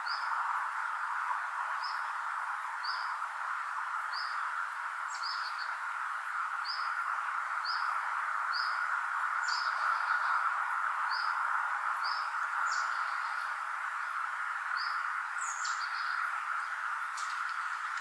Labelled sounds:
Marsh Tit (Poecile palustris)
- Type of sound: call